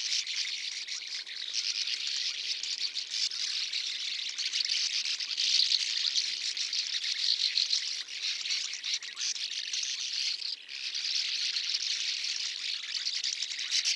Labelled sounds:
Pale Martin (Riparia diluta)